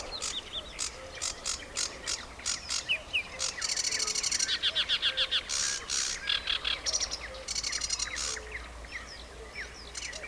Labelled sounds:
Sedge Warbler (Acrocephalus schoenobaenus)
- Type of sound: song